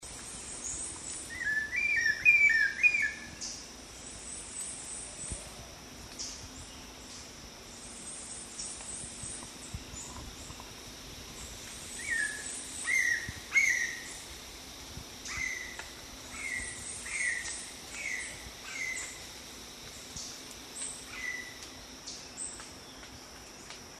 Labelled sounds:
Subtropical Cacique (Cacicus uropygialis)
- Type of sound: call, flight call
- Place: Sector Colibrí, Cordillera del Cóndor (Zamora Chinchipe), Ecuador
- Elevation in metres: 1400
- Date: 2012-11-08 15:00